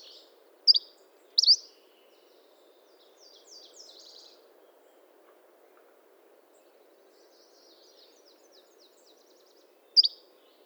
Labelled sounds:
American Dusky Flycatcher (Empidonax oberholseri)
- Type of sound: song